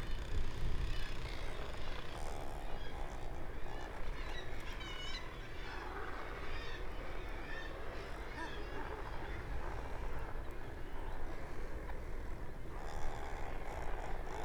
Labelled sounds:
Razorbill (Alca torda)
- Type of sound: call